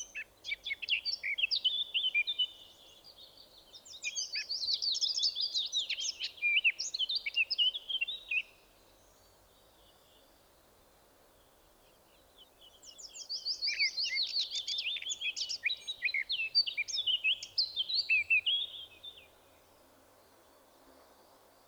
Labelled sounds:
Eurasian Blackcap (Sylvia atricapilla)
- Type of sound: song